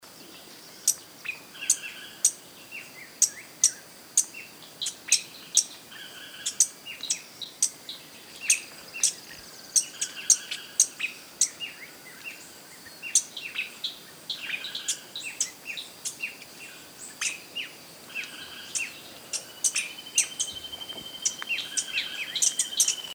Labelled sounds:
Orange-eyed Thornbird (Phacellodomus erythrophthalmus)
- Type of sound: call
- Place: Ubatuba, SP. Folha Seca, Brazil
- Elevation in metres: 10
- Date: 1996-09-01 07:30